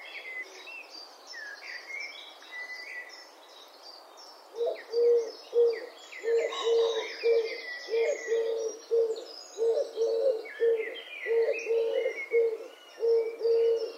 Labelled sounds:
Eurasian Collared Dove (Streptopelia decaocto)
- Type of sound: song